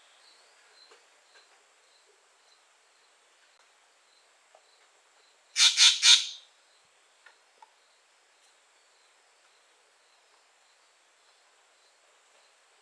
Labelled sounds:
Spangled Drongo (Dicrurus bracteatus)
- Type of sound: call